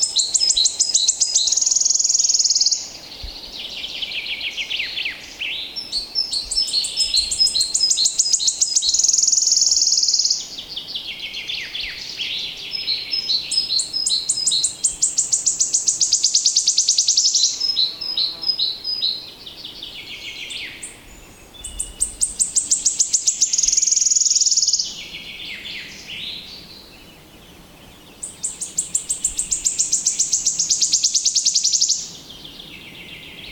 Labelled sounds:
Wood Warbler (Phylloscopus sibilatrix)
- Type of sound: song